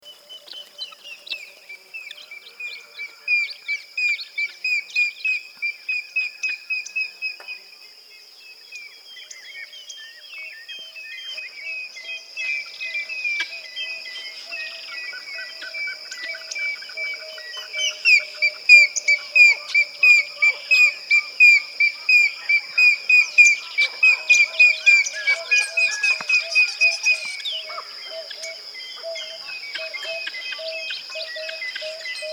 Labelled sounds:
African Grey Hornbill (Lophoceros nasutus)
- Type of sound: song
- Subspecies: epirhinus
- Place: Lake Manyara NP various locations, Babati, Arusha Region, Tanzania
- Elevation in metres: 1000
- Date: 2017-10-31 07:19